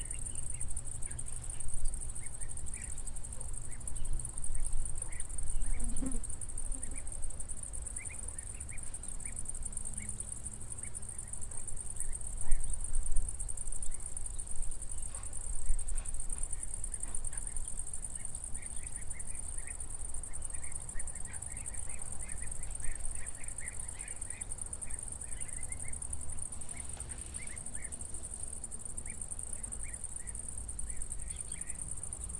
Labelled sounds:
European Bee-eater (Merops apiaster)
- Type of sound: call